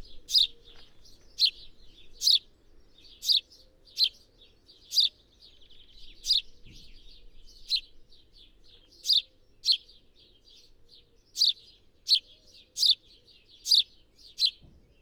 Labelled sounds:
House Sparrow (Passer domesticus)
- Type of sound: call